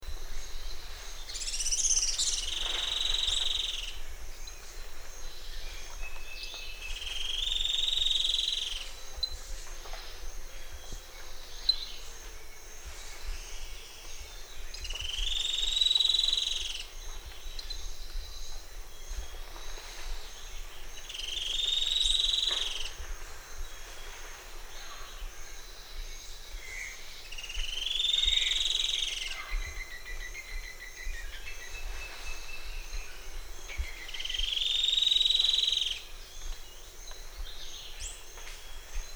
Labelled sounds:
Rufous-tailed Xenops (Microxenops milleri)
- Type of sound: song
- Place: Porto Velho, State of Rondônia, Brazil
- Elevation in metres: 120
- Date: 2015-08-18 07:00